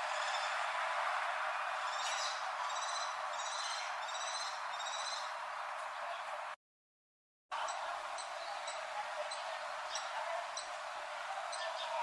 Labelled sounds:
Common Kestrel (Falco tinnunculus)